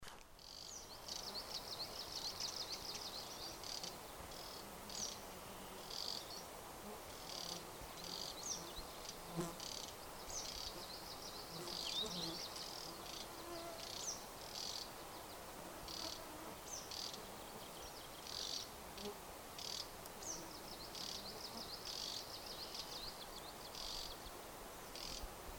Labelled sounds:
Taiga Flycatcher (Ficedula albicilla)
- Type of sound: alarm call
- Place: Bystrinsky District, Kamchatka Krai, Russian Federation
- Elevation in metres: 600
- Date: 2012-07-08